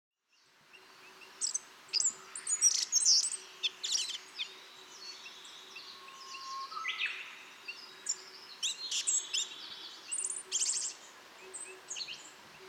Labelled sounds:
Asian Brown Flycatcher (Muscicapa dauurica)